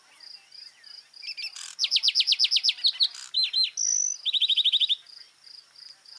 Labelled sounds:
Lark Sparrow (Chondestes grammacus)
- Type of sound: song
- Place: Longmont, Boulder County, Colorado, United States
- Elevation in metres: 1700
- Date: 2018-06-28 08:29